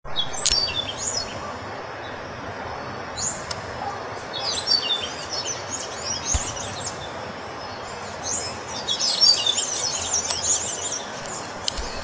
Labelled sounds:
Orange-billed Nightingale-Thrush (Catharus aurantiirostris)
- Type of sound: call
- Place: Libano, Tolima, Colombia
- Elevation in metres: 1500
- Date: 2013-03-01 17:30